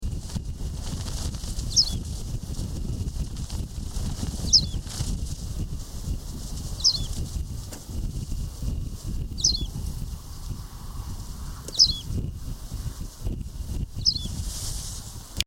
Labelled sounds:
Berthelot's Pipit (Anthus berthelotii)
- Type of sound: song
- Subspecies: berthelotii
- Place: Isla de Lanzarote (near Teguise), Las Palmas, Canary Islands, Spain
- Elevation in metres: 100
- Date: 2013-03-22 11:00